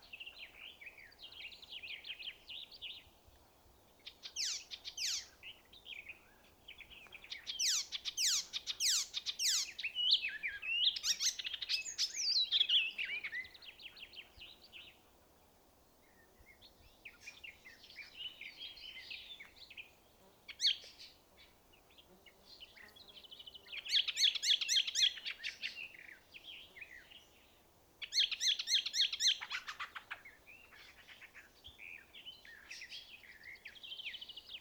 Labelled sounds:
Icterine Warbler (Hippolais icterina)
- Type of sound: song